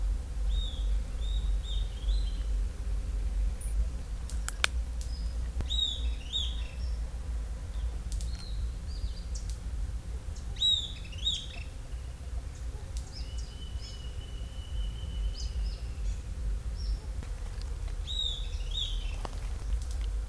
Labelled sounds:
Southern Antpipit (Corythopis delalandi)
- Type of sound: song
- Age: adult
- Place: Hidrolândia, Mata do bacuri - Goiás, Brazil
- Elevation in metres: 750
- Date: 2023-06-18 8:19
- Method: in the hand